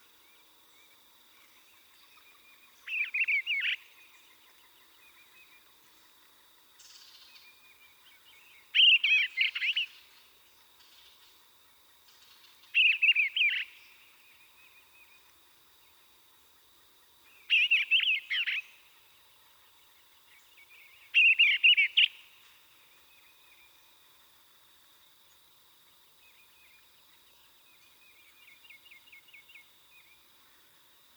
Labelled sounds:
Eastern Bluebird (Sialia sialis)